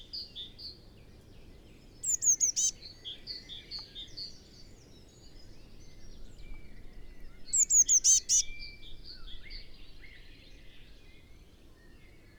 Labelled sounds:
Eurasian Blue Tit (Cyanistes caeruleus)
- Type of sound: song